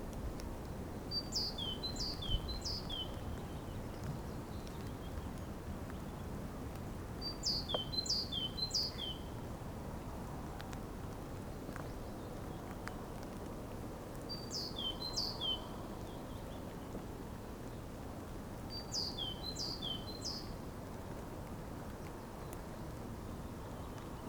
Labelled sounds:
Great Tit (Parus major)
- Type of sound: song